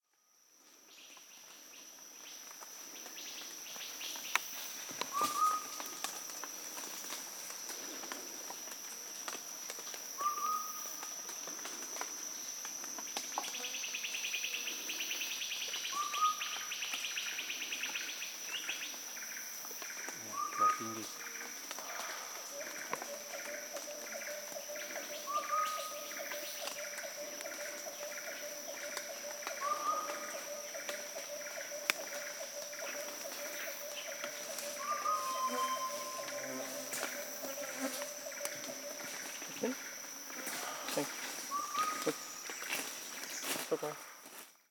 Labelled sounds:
Sunda Scimitar Babbler (Pomatorhinus bornensis)
- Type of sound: call
- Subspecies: bornensis
- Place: Seribu Riam, Murung Raya, Central Kalimantan, Indonesia
- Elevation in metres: 850
- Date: 2014-02-25 08:00